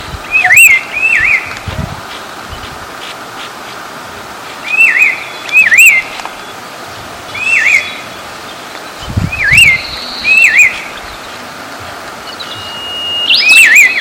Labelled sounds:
Chestnut-crowned Laughingthrush (Trochalopteron erythrocephalum)
- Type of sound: call, song
- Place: Shimla, Himachal Pradesh, India
- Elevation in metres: 2600
- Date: 2014-06-21 10:00